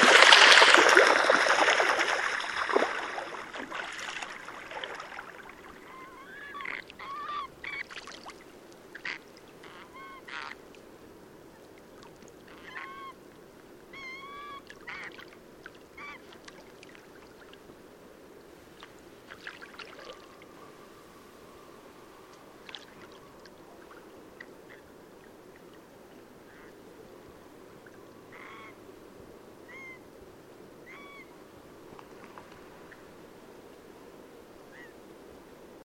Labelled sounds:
Red-throated Loon (Gavia stellata)
- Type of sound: call